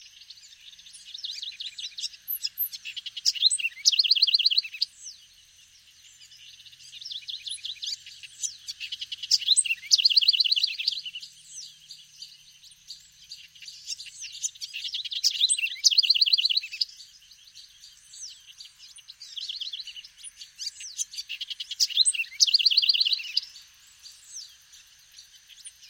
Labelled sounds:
House Wren (Troglodytes aedon)
- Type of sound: song
- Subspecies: intermedius
- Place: Huazuntlán, Mecayapan, Veracruz, Mexico
- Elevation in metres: 60
- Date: 2017-08-24 07:00